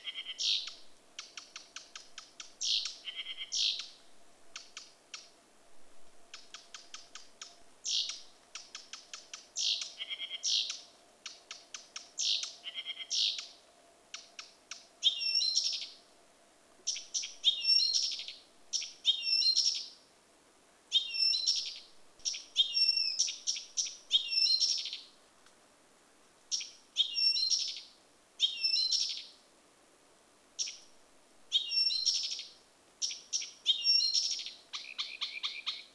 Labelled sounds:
Blyth's Reed Warbler (Acrocephalus dumetorum)